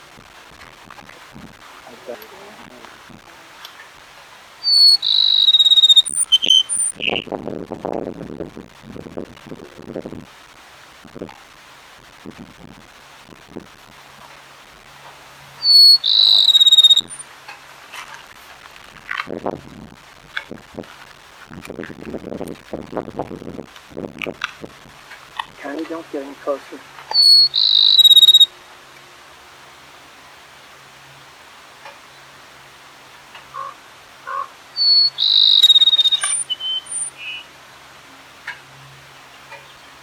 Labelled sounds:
Cassin's Sparrow (Peucaea cassinii)
- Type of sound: song